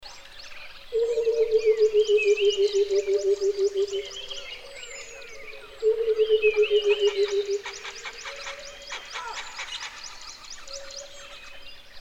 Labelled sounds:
Burchell's Coucal (Centropus burchellii)
- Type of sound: call
- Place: Mmabolela Reserve, Limpopo, Botswana
- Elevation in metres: 750
- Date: 2014-11-19 05:30
- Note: Recorded on the Botswana side of the Limpopo river, on 'The Bridge To Botswana'. Chacma Baboon can be heard grunting at the beginning, as well as a scream at the end of the Coucal's call. Recording amplified significantly